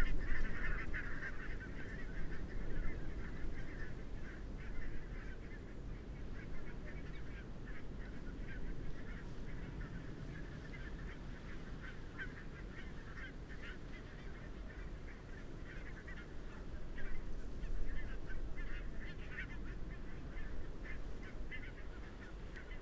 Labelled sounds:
Barnacle Goose (Branta leucopsis)